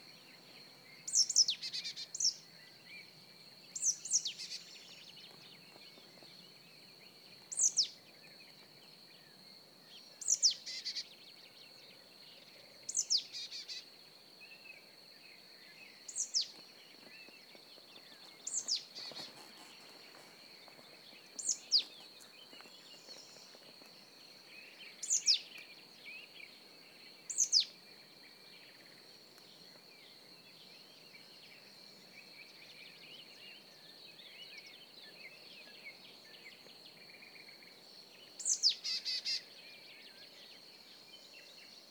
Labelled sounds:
Marsh Tit (Poecile palustris)
- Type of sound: call, song
- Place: Primorsko North, Bulgaria
- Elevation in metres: 80
- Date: 2022-05-08 08:55